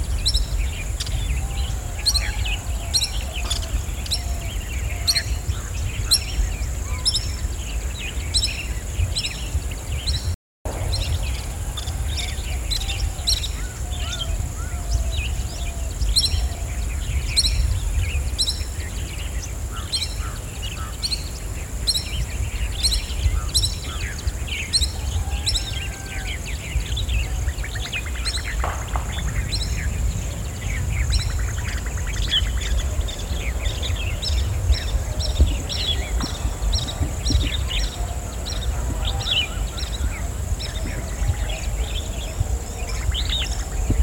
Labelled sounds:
Pied Kingfisher (Ceryle rudis)